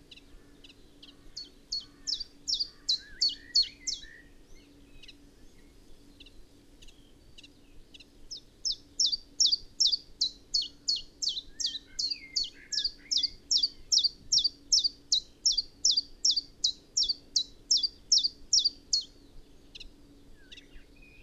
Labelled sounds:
Common Chiffchaff (Phylloscopus collybita)
- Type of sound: song